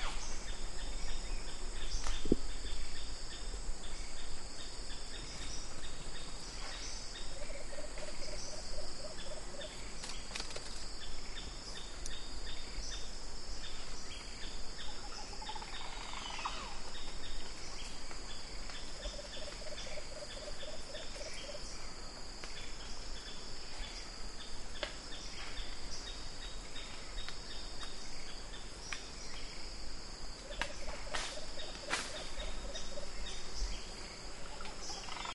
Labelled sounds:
Lemon-throated Barbet (Eubucco richardsoni)
- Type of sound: song